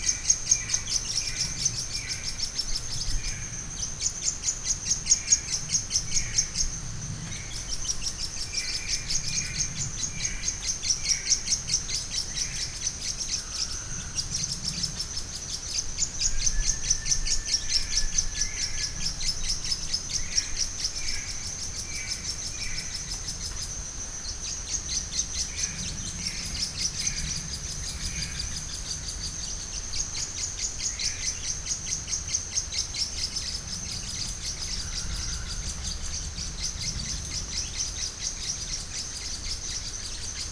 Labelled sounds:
Checker-throated Stipplethroat (Epinecrophylla fulviventris)
- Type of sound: song